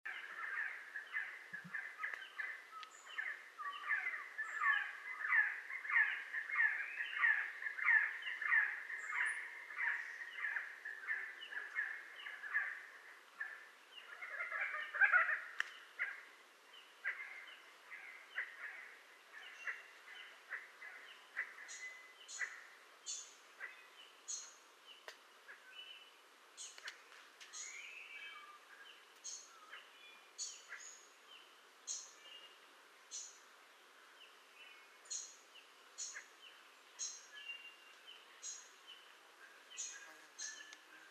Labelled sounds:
Resplendent Quetzal (Pharomachrus mocinno)
- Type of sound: call
- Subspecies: mocinno
- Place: Campamento El Triunfo, Chiapas, Mexico
- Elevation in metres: 1900
- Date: 2015-03-23 11:29
- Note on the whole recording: interval shortened at 1:57; recording loudest in the middle; 2nd recording of these birds